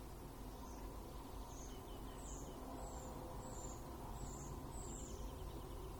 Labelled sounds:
Common Starling (Sturnus vulgaris)
- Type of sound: call
- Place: Region Hannover (near Uetze), Niedersachsen, Germany
- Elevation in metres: 60
- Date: 2021-08-04 08:15